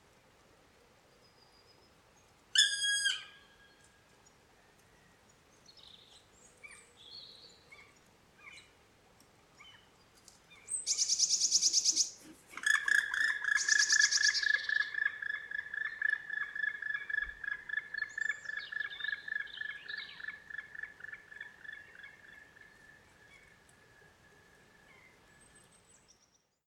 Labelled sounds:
Black Woodpecker (Dryocopus martius)